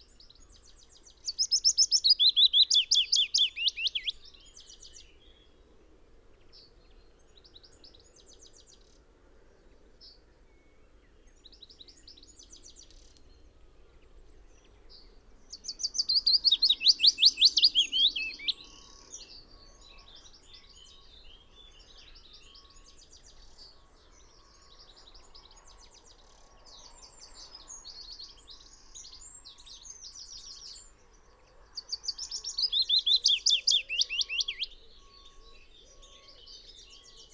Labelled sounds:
Willow Warbler (Phylloscopus trochilus)
- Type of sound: song